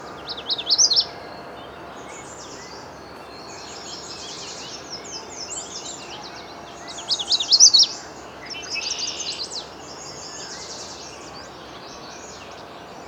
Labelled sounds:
Magnolia Warbler (Setophaga magnolia)
- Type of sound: song
- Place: Wet woods, Tommy Thompson park, Ontario, Canada
- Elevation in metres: 70
- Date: 2015-05-16 10:00
- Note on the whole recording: Bird singing during migration. Singing from inside a fairly dense stand of young trees. Wing buzz from passing ruby-throated hummingbird after 32 sec. Very short click removed. No other editing